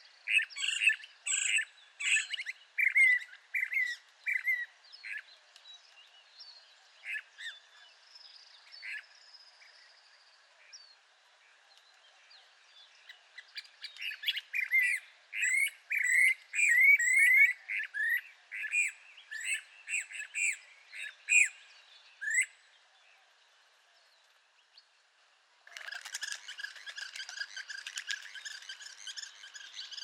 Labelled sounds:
Brown-crested Flycatcher (Myiarchus tyrannulus)
- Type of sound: call